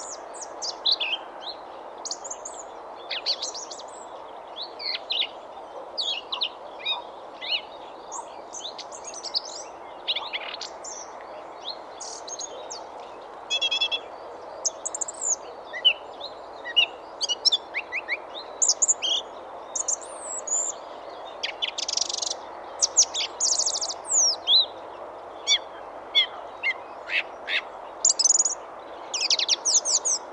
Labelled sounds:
Song Thrush (Turdus philomelos)